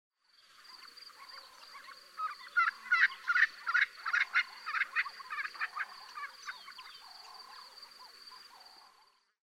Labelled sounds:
Cape Spurfowl (Pternistis capensis)
- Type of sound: call
- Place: Tangua river bridge south of Calvinia, Northern Cape, South Africa
- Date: 2017-09-19 15:00